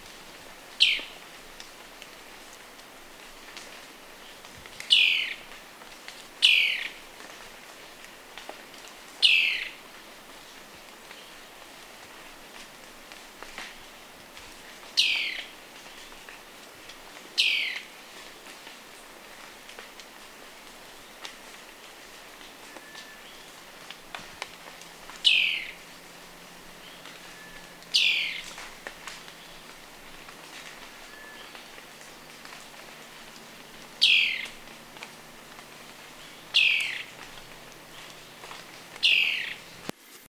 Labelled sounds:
Spot-backed Antshrike (Hypoedaleus guttatus)
- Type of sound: chamado